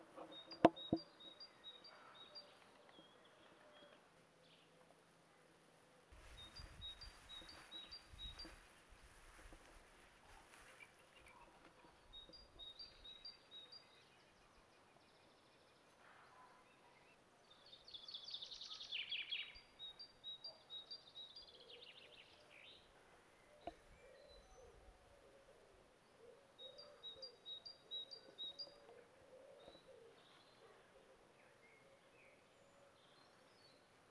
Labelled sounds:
Great Tit (Parus major)
- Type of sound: song
- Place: Faumont, Nord, Hauts-de-France, France
- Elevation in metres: 40
- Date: 2020-04-03 12:00